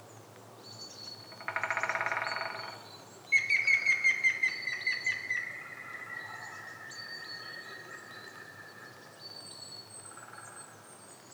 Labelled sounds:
Grey-headed Woodpecker (Picus canus)
- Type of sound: song